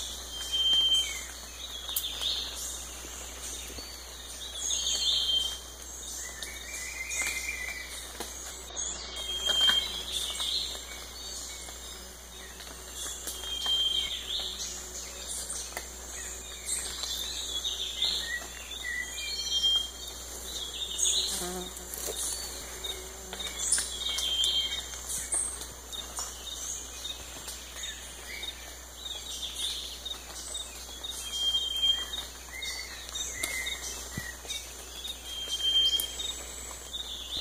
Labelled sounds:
Tawny-crowned Greenlet (Tunchiornis ochraceiceps)
- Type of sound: song
- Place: Cristalino Jungle Lodge, MT, Brazil
- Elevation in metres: 260
- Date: 2017-11-03 08:00